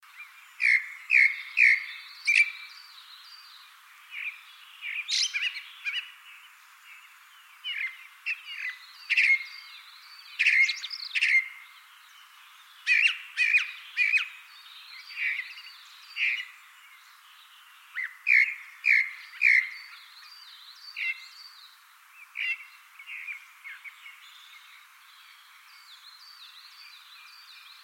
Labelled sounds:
Ring Ouzel (Turdus torquatus)
- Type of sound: song
- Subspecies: alpestris
- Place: Eriz, Thun District, Canton of Bern, Switzerland
- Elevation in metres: 1300
- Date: 2014-05-06 09:30